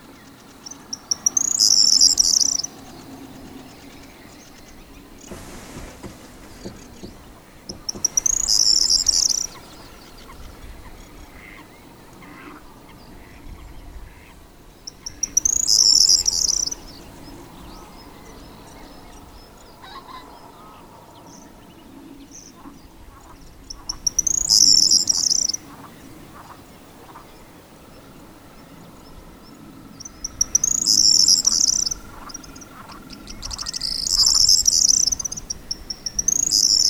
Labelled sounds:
Corn Bunting (Emberiza calandra)
- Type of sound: song